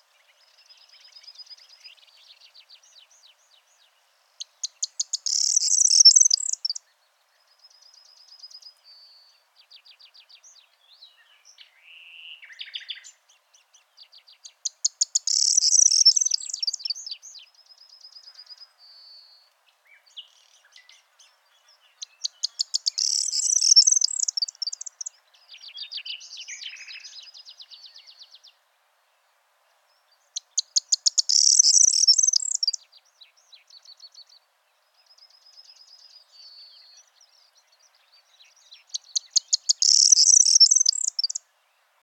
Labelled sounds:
Corn Bunting (Emberiza calandra)
- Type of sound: song